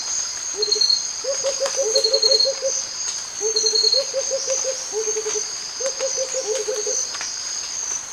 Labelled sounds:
Rufous Motmot (Baryphthengus martii)
- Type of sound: song
- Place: El Placer, Esmeraldas 600 -, Ecuador
- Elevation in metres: 700
- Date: 1992-12-15 06:00